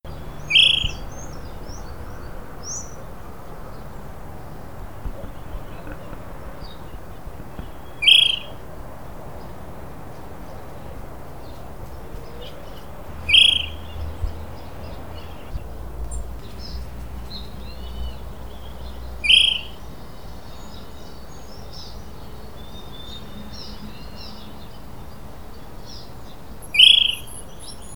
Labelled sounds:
Short-crested Flycatcher (Myiarchus ferox)
- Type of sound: call
- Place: Resende, Rio de Janeiro, Brazil
- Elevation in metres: 800
- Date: 2021-09-25 6:55